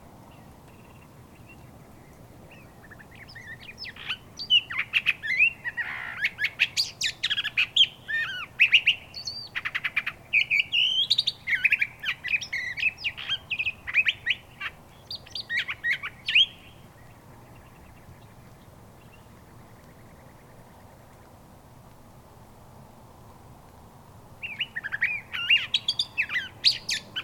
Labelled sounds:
Curve-billed Thrasher (Toxostoma curvirostre)
- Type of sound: song
- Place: Biosphere 2, Pinal County, Arizona, United States
- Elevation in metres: 1200
- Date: 2018-02-16 08:19